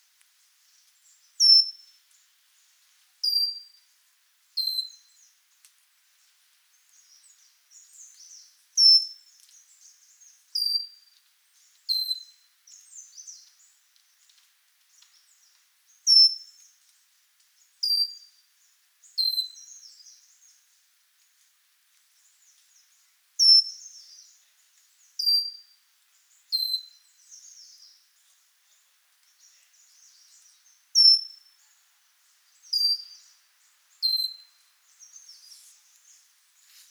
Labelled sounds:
Pygmy Cupwing (Pnoepyga pusilla)